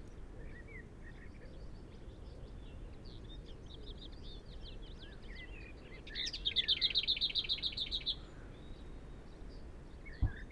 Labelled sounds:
Lesser Whitethroat (Curruca curruca)
- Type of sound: song